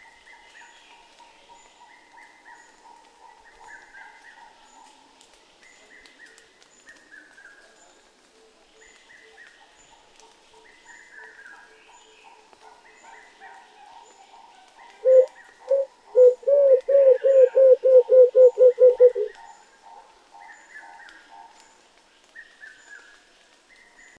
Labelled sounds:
Eastern Bronze-naped Pigeon (Columba delegorguei)
- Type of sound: song